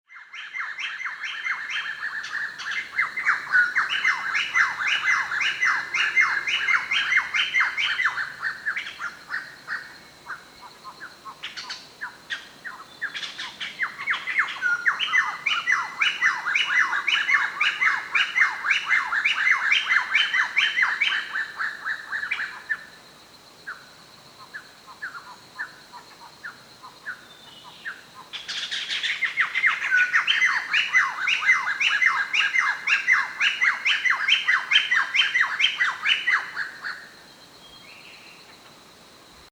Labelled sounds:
Black-hooded Laughingthrush (Garrulax milleti)
- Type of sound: song
- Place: Deo Nui San, Vietnam
- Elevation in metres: 1300